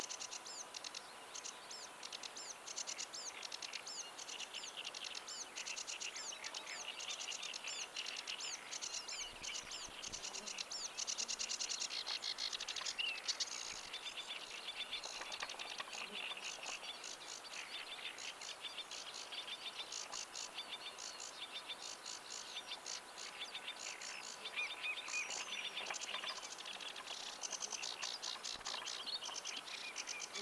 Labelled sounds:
Sedge Warbler (Acrocephalus schoenobaenus)
- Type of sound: song
- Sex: male
- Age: adult
- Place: Dubrava, Brescki rajon, Brest Region, Belarus
- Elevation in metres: 160
- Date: 2023-05-31 09:08